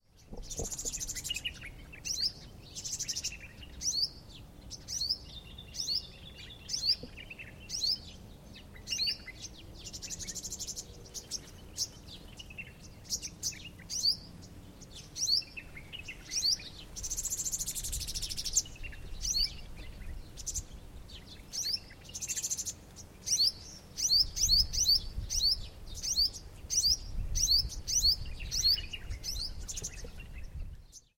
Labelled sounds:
Purple Sunbird (Cinnyris asiaticus)
- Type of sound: song
- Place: Lulu Island, Abu Dhabi, United Arab Emirates
- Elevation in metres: 0
- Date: 2017-03-03 09:00
- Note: Male singing and displaying to female; fluttering wings when reaching crescendo of calls (for example at 10:00 seconds)